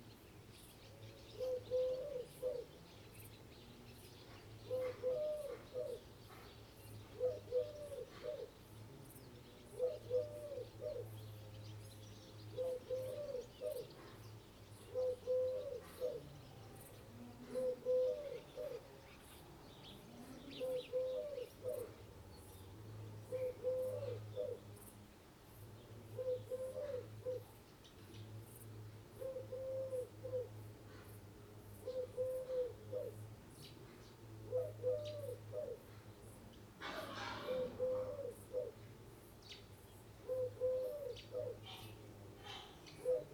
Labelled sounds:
Eurasian Collared Dove (Streptopelia decaocto)
- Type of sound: song